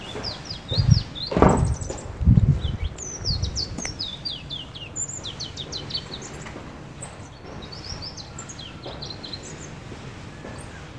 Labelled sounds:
Pallas's Leaf Warbler (Phylloscopus proregulus)
- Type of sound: song
- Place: Haarlem, Haarlem, Noord-Holland, Netherlands
- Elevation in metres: 10
- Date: 2019-04-02 11:15